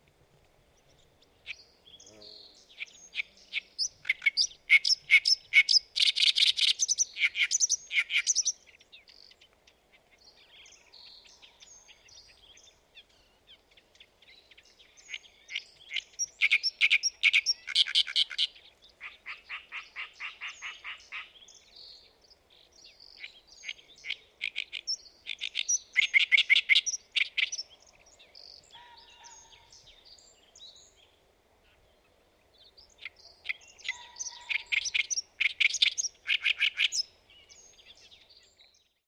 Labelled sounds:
Oriental Reed Warbler (Acrocephalus orientalis)
- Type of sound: song